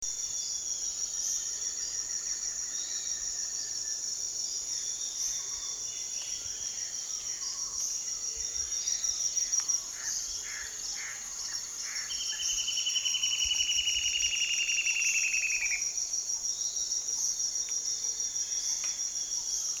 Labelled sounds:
Grey Antbird (Cercomacra cinerascens)
- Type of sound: song
- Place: Manoel Urbano, Rio Purus, Seringal Oiapoque, Brazil
- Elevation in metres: 200
- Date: 2014-10-01 05:39